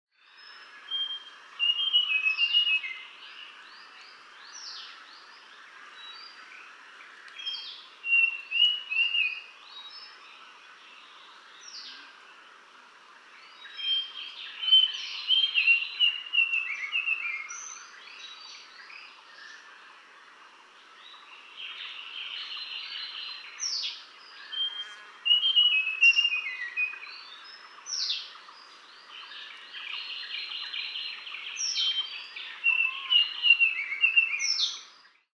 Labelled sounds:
Pale Blue Flycatcher (Cyornis unicolor)
- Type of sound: song
- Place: Eagle Nest, Sessni area and lower, Arrunachal Pradesh, India
- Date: 2018-04-02 06:30